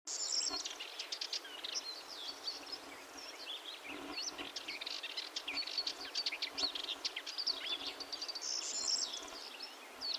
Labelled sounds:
Sardinian Warbler (Curruca melanocephala)
- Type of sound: song
- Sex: male
- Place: cerca del pantano de la minilla, sevilla, andalucía, Spain
- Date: 2015-05-21
- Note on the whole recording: Este pantano está rodeado de un buen bosque mediterráneo con acebuches y diferentes quercíneas entremezclado de vez en cuando con algún cortijo o estructura campestre humana. El bosque es de tipo escarpado, con suelo rocoso y con mucho matorral. De vez en cuando también se intercala algún arroyo o regato